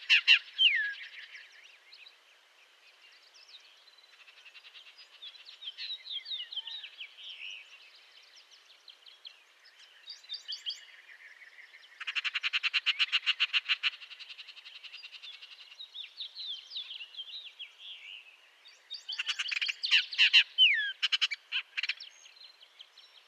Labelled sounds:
Bullock's Oriole (Icterus bullockii)